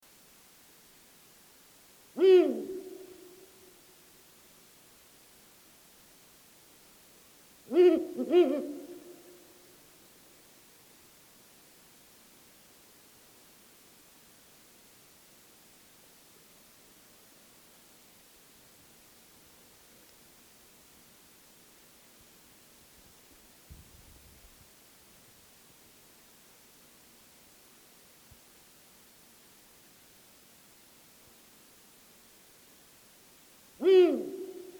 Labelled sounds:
Ural Owl (Strix uralensis)
- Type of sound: song
- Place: Kurjenrahka NP, Åbo, Southwest Finland, Finland
- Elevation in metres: 80
- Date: 2017-08-24 03:00